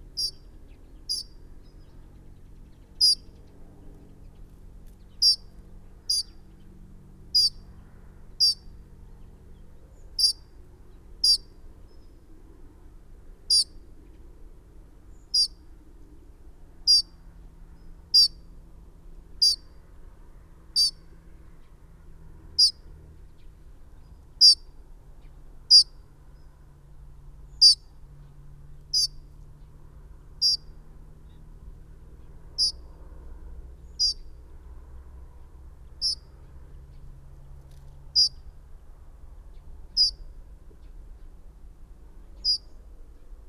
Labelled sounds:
Dunnock (Prunella modularis)
- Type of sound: call